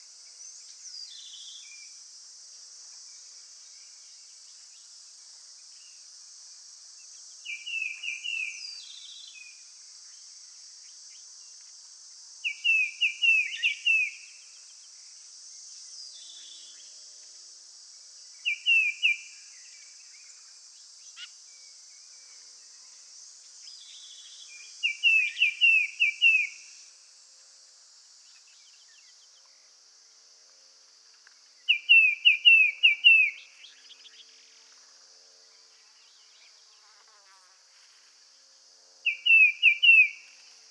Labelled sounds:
Black-crested Titmouse (Baeolophus atricristatus)